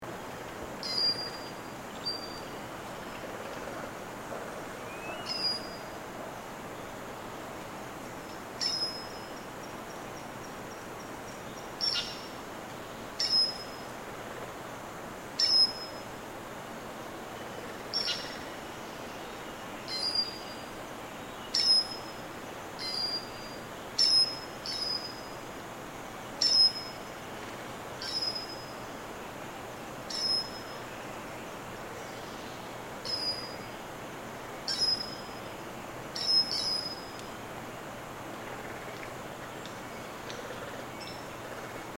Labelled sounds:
Coleto (Sarcops calvus)
- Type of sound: song
- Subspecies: melanonotus
- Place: Negros; Mt. Canlaon, Philippines
- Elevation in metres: 800
- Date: 2010-04-28
- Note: Previously published on AVoCet as AV10732. Certainty: 100%. ID determined by: not specifically indicated; recordist normally sees birds recorded and indicates if any question; distinctive. GPS: estimate from Google Earth. could be calls